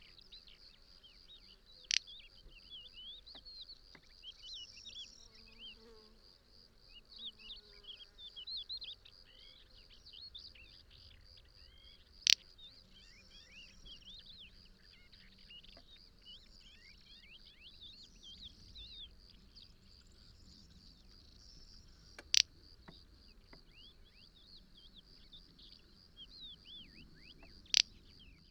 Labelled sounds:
Little Bustard (Tetrax tetrax)
- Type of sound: call